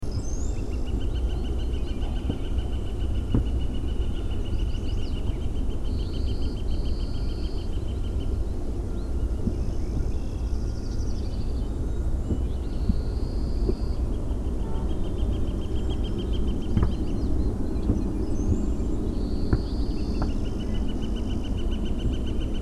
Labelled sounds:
Northern Flicker (Colaptes auratus)
- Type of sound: call
- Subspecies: auratus
- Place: Wood Buffalo (near Fort McMurray), Division No. 16, Alberta, Canada
- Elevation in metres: 260
- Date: 2013-06-30 06:00